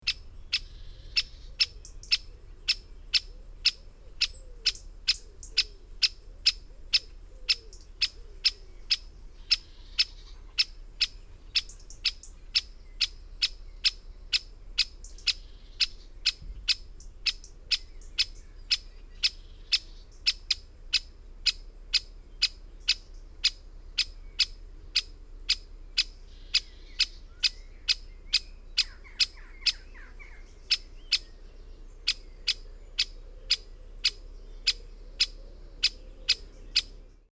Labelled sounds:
Great Spotted Woodpecker (Dendrocopos major)
- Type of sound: Call
- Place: Swell Wood, Somerset, United Kingdom
- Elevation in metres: 8
- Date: 2003-03-29